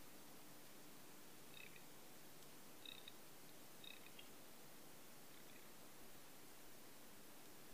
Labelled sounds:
Garganey (Spatula querquedula)
- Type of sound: call
- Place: Uckermark (near Schöneberg), Brandenburg, Germany
- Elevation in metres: 40
- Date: 2022-04-17 21:00